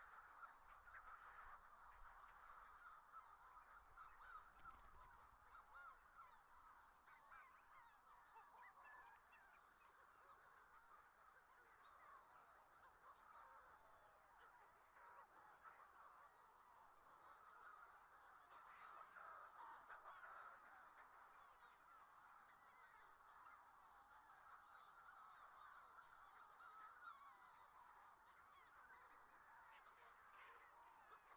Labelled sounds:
Manx Shearwater (Puffinus puffinus)
- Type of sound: call